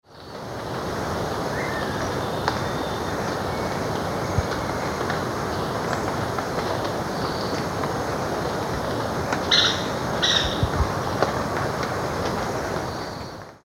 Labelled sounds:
Bright-rumped Attila (Attila spadiceus)
- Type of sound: alarm call
- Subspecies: spadiceus
- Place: Morona-Santiago: e-slope Cord. de Cutucú: Uuntsuants, Ecuador
- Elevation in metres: 650
- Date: 2002-01-23 08:20